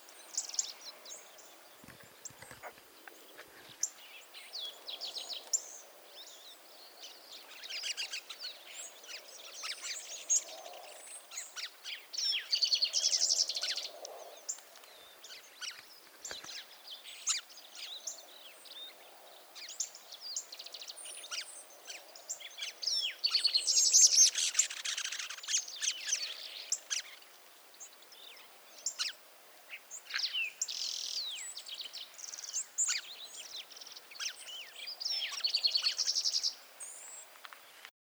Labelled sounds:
Canyon Towhee (Melozone fusca)